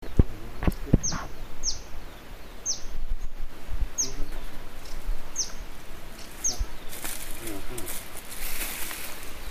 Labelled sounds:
Yellow-bellied Fantail (Chelidorhynx hypoxanthus)
- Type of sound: call
- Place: Hopong (near Hkoche), Taunggyi, Shan, Myanmar
- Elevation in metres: 1400
- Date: 2023-01-14 17:00